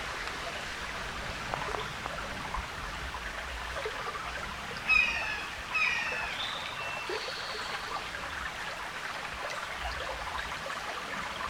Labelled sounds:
Red-shouldered Hawk (Buteo lineatus)
- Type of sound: call